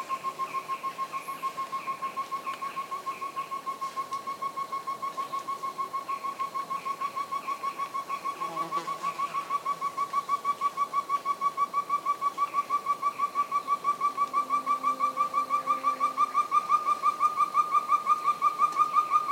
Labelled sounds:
Schwartz's Antthrush (Chamaeza turdina)
- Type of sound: song